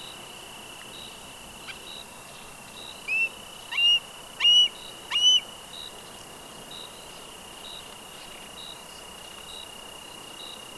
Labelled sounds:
Red-tailed Hawk (Buteo jamaicensis)
- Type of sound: call